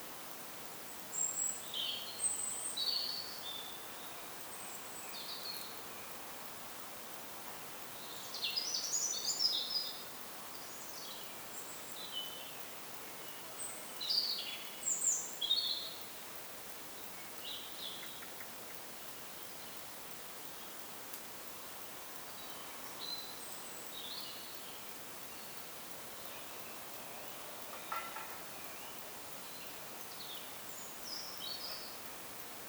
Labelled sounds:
Common Blackbird (Turdus merula)
- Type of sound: alarm call